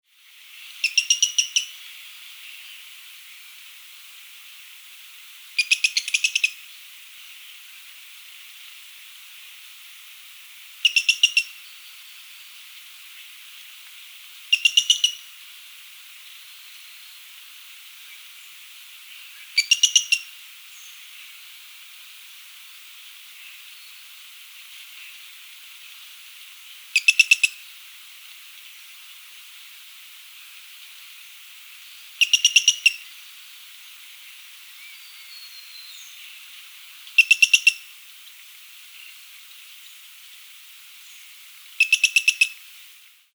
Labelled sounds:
Brown-breasted Bamboo Tyrant (Hemitriccus obsoletus)
- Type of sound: song
- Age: adult
- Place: Parque Provincial Esmeralda, departamento San Pedro, provincia de Misiones, Argentina
- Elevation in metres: 400
- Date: 2005-09-18 10:00
- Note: Grabacion obtenida en el borde del arroyo Florida. Este registro permitio incluir documentacion sobre la presencia de la especie en la Argentina y es la utilizada en Bodrati & Areta (2006) La Mosqueta pecho pardo (Hemitriccus obsoletus) en Argentina y comentarios sobre su habitat y distribucion. ORNITOLOGIA NEOTROPICAL 17: 597–600